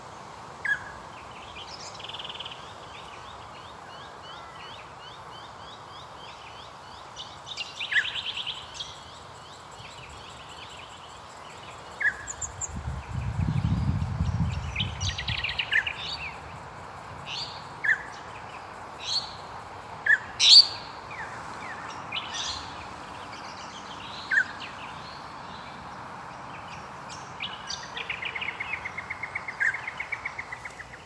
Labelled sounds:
Little Friarbird (Philemon citreogularis)
- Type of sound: call
- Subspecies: citreogularis
- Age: adult
- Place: Aspley, Brisbane City, Queensland, Australia
- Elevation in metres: 30
- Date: 2020-09-19 09:01
- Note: single note call, repeated at intervals